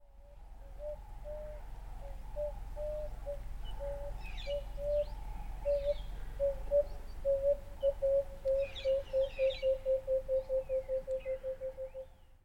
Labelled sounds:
Emerald-spotted Wood Dove (Turtur chalcospilos)
- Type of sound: song
- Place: Manyoni, Singida, Tanzania
- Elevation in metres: 1400
- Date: 2014-06-27 07:00
- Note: In Miombo woodland